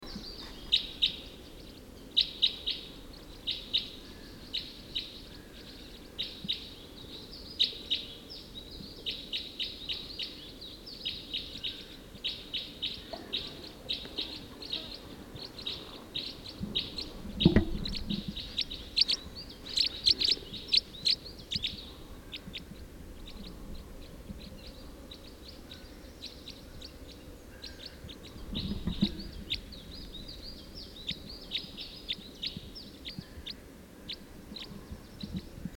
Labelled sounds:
Red Crossbill (Loxia curvirostra)
- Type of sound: flight call
- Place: NP Kandinsky Lakes, Khanty-Mansiyskiy Autonomous Okrug, Russia, Russian Federation
- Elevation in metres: 100
- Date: 2009-06-19 05:39
- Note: Birds not seen, pine forest